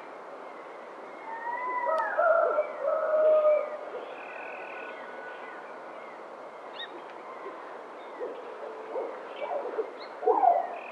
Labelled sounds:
Mottled Owl (Strix virgata)